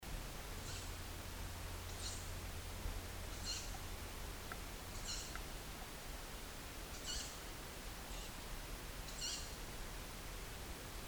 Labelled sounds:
Tawny Owl (Strix aluco)
- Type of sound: begging call
- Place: Haunstetter Wald, Schwaben, Bayern, Germany
- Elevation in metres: 500
- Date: 2017-06-17 23:00